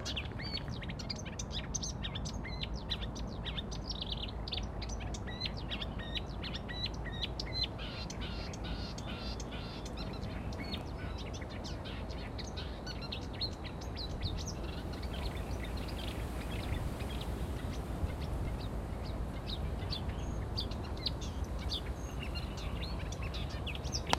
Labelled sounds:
Marsh Warbler (Acrocephalus palustris)
- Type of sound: song